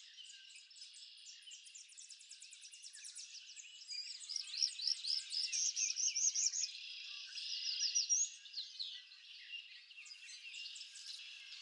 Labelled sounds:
American Redstart (Setophaga ruticilla)
- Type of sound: song